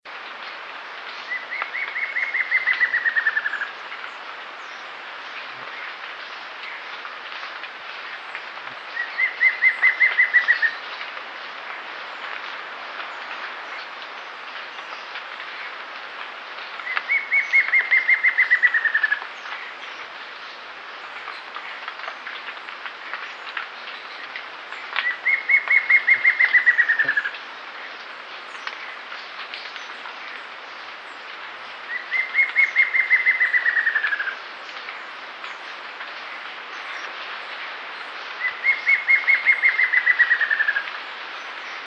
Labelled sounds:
Plain Antvireo (Dysithamnus mentalis)
- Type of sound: song
- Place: Serra do Ouro, Estação Ecológica de Murici, Murici, Alagoas, Brazil
- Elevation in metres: 480
- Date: 2002-10-08 9:15
- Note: DCB 425-12